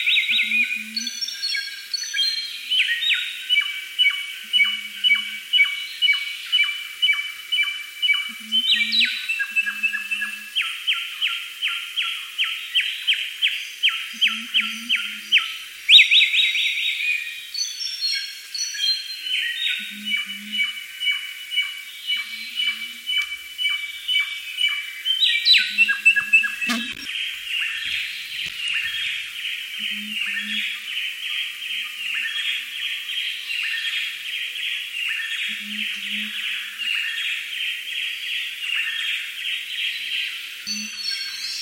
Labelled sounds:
Bare-throated Whistler (Pachycephala nudigula)
- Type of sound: song